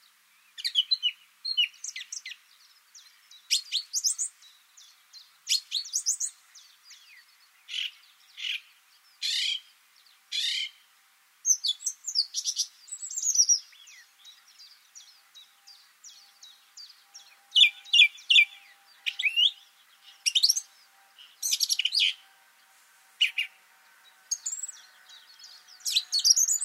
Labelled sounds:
Song Thrush (Turdus philomelos)
- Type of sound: Song